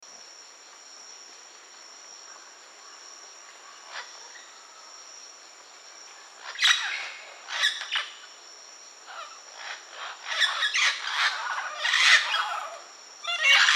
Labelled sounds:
Northern Mealy Amazon (Amazona guatemalae)
- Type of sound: call
- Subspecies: virenticeps
- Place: La Selva Biological Station, Costa Rica
- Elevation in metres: 60
- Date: 2016-12-02 06:06
- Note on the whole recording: [Northern Mealy Amazon - Amazona guatemalae virenticeps - is split from [Southern] Mealy Amazon (Wenner et al. 2012, HBW Alive)]